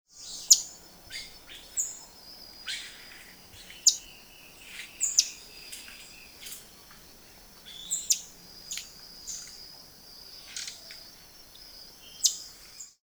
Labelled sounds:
Blue-browed Tanager (Tangara cyanotis)
- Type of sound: call
- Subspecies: lutleyi
- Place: Wildsumaco, 5km NW Guagua Sumaco, Napo, Ecuador
- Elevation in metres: 1450
- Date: 2011-02-11 8:00
- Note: In secondary forest